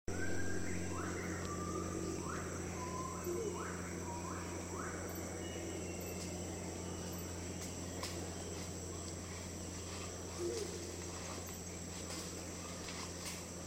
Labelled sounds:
Pale-billed Sicklebill (Drepanornis bruijnii)
- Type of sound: call, chainsaw
- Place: Nimbokrang, Papua, Indonesia
- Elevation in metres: 70
- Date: 2015-06-09 09:00